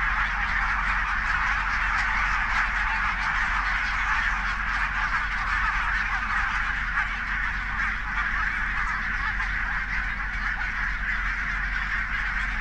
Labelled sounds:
Barnacle Goose (Branta leucopsis)